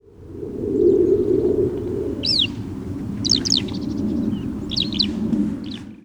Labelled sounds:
Eurasian Skylark (Alauda arvensis)
- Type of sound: flight call
- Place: Wellin, Namur, Wallonie, Belgium
- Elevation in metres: 340
- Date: 2022-10-10 10:42